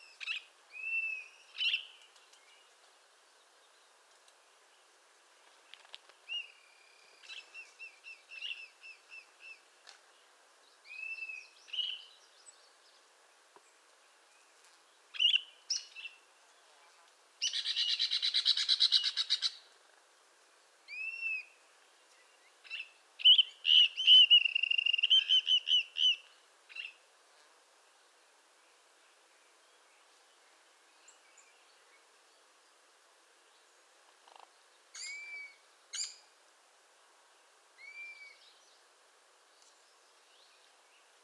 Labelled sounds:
Arizona Woodpecker (Leuconotopicus arizonae)
- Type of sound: call